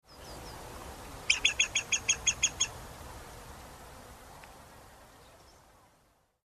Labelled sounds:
Iberian Green Woodpecker (Picus sharpei)
- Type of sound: alarm call
- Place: Sete Fontes, São Victor (near Braga) Braga, Portugal
- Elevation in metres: 220
- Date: 2019-10-22 11:58
- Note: The bird was eating in the soil